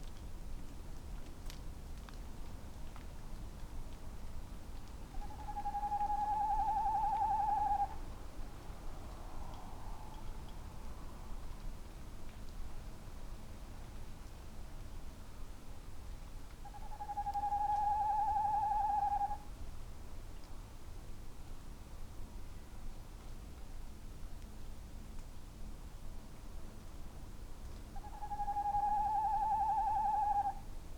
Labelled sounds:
Tawny Owl (Strix aluco)